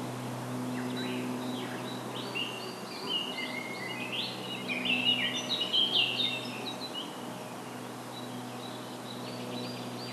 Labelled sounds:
Song Thrush (Turdus philomelos)
- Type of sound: song